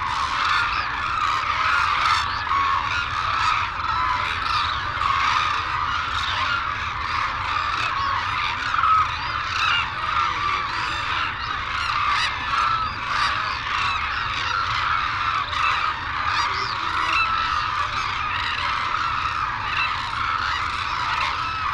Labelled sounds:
Hooded Crane (Grus monacha)